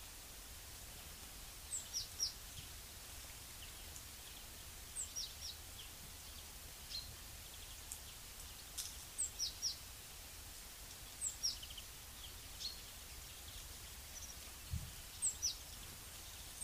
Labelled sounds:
Great Tit (Parus major)
- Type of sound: call